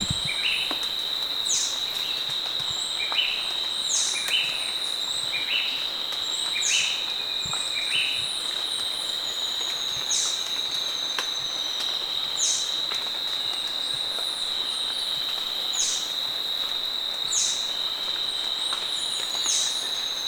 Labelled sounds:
Slaty Antwren (Myrmotherula schisticolor)
- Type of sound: call
- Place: Bosque La Meseta, Vereda San José de Suaita, Suaita, Santander, Colombia
- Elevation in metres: 1800
- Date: 2014-07-02 05:50
- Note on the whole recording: Reference: 1786